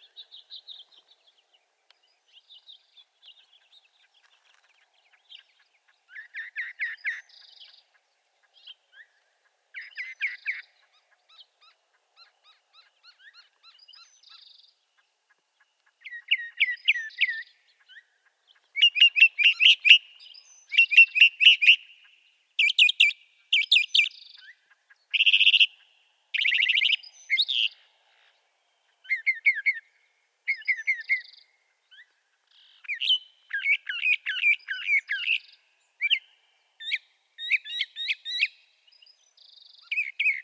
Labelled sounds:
Northern Mockingbird (Mimus polyglottos)
- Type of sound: song